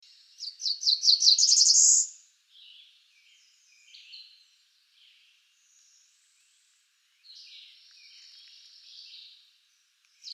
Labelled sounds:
Cerulean Warbler (Setophaga cerulea)
- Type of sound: song
- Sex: male
- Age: adult
- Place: Pulltite Campground, Ozark National Scenic Riverways, Missouri, United States
- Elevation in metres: 240
- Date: 2023-05-22 09:17
- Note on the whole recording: 15 m up, singing while foraging in deciduous trees, almost certainly the same individual I have recorded several other times yesterday and today, including dawn (0537, 0548); interval shortened at 2:43 from 1032 hours, same bird, singing while foraging almost continuously, even cleaner than the prior section